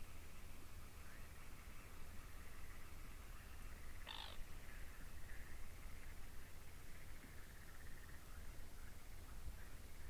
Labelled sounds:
Baillon's Crake (Zapornia pusilla)
- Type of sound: call